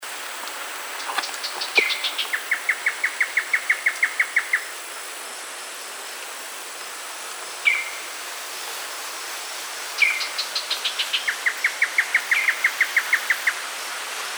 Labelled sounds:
Chattering Gnatwren (Ramphocaenus sticturus)
- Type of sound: song
- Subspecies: obscurus
- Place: Portillo, S of Iberia, Madre de Dios, Peru
- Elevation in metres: 300
- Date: 2011-11-17 08:30
- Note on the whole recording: Natural song from a bird, unseen, from low second growth (2-3m up) with heavy Guadua component